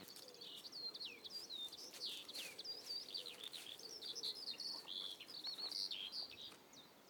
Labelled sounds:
Eurasian Skylark (Alauda arvensis)
- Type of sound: song
- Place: Garboldisham Road, Norwich, Norfolk, England, United Kingdom
- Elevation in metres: 40
- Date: 2015-04-12 08:34
- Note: Recorded by Peter Marshall using the ChirpOMatic iPhone app